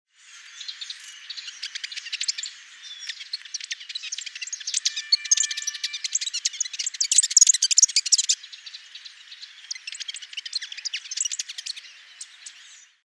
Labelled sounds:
Tacazze Sunbird (Nectarinia tacazze)
- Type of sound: song
- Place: Ghion park, Addis Ababa, Ethiopia
- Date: 2015-11-29 10:00